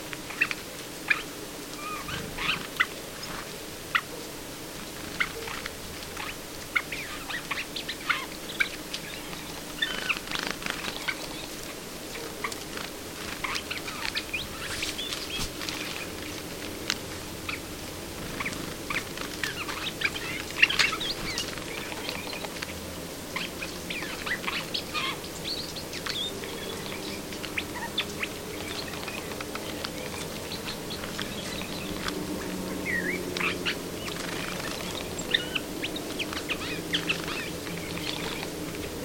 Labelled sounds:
Siberian Jay (Perisoreus infaustus)
- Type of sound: imitation, subsong, mimicry/imitation
- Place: Nipfjället, Dalarna, Sweden
- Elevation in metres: 900
- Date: 2016-03-13 12:00